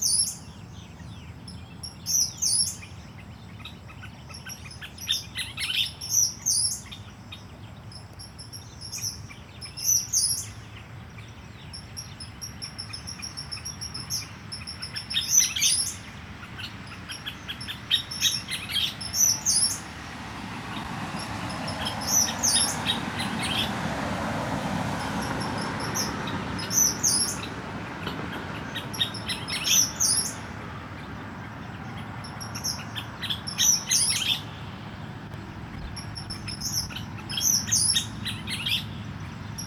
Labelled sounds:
Scissor-tailed Flycatcher (Tyrannus forficatus)